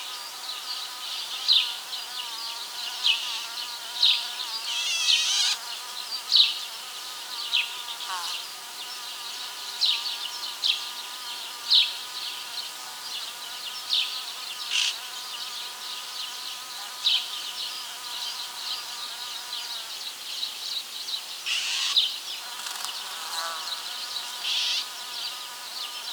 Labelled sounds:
Woodchat Shrike (Lanius senator)